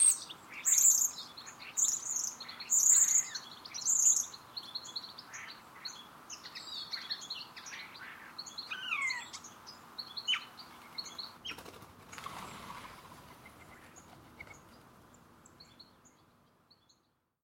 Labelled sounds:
Common Starling (Sturnus vulgaris)